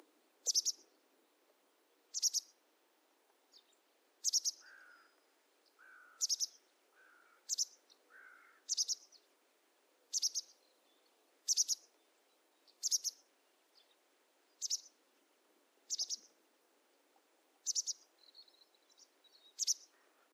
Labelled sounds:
White Wagtail (Motacilla alba)
- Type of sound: call
- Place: Oder-Spree (near Spreenhagen), Brandenburg, Germany
- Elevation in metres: 40
- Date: 2020-03-29 08:13